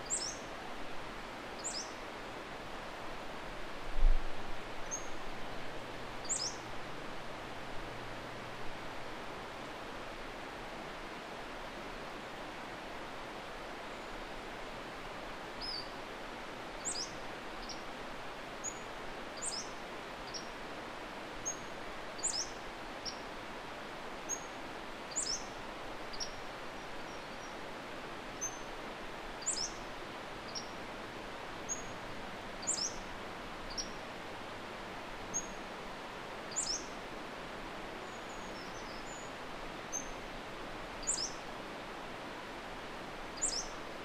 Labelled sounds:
Pacific-slope Flycatcher (Empidonax difficilis)
- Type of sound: song